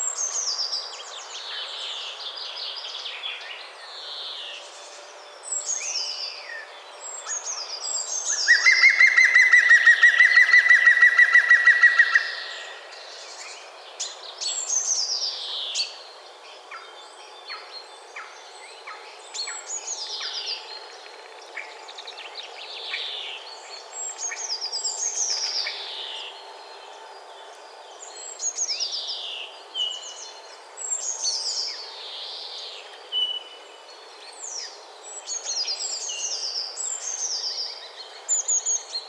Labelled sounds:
European Green Woodpecker (Picus viridis)
- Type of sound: song